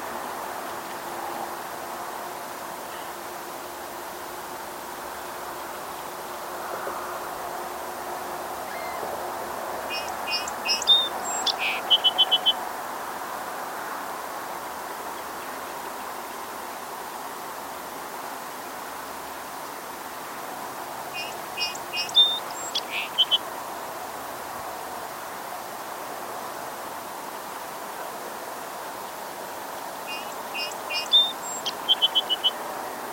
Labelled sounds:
Song Sparrow (Melospiza melodia)
- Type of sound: song